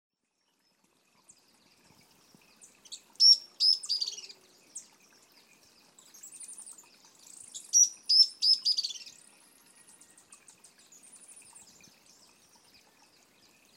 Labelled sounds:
Line-cheeked Spinetail (Cranioleuca antisiensis)
- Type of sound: song
- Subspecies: antisiensis
- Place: Lagunas de Manú, Saraguro, Loja, Ecuador
- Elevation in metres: 3400
- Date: 2013-11-08 09:00